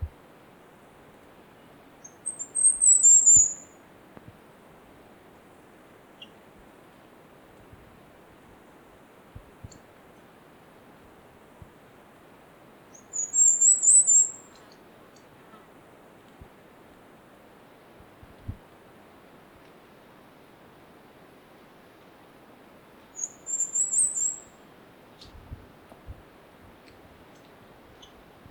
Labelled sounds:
Sunda Warbler (Phylloscopus grammiceps)
- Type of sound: call, song
- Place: Gunung Gede National Park, Java, Indonesia
- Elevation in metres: 2100
- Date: 1996-04-10